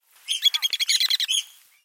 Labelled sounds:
Ruddy Turnstone (Arenaria interpres)
- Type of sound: song
- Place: Rødøy, Nordland, Norway
- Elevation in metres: 0
- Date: 2016-06-14 10:30